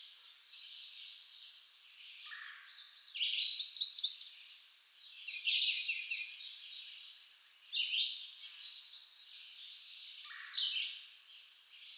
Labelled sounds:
American Redstart (Setophaga ruticilla)
- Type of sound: song